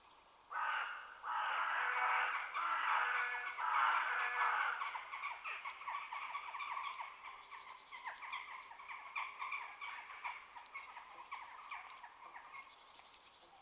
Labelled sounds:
Great Spotted Woodpecker (Dendrocopos major)